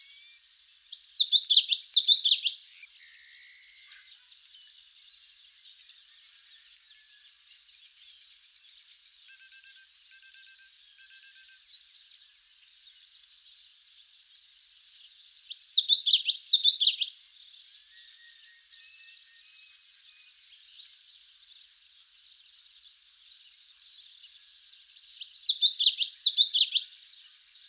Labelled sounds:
Common Yellowthroat (Geothlypis trichas)
- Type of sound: song
- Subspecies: melanops
- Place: Tláhuac (near Valle de Chalco Solidaridad), Valle de Chalco, Estado de México, Mexico
- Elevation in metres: 2200
- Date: 2018-05-24 08:30